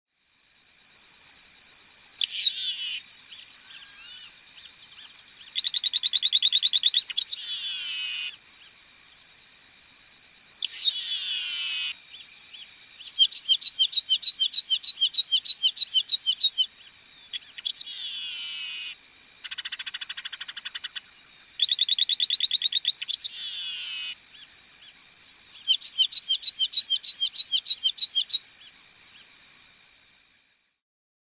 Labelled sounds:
Chestnut-capped Blackbird (Chrysomus ruficapillus)
- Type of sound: song
- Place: Argentina Ceibas, Entre Rios, Argentina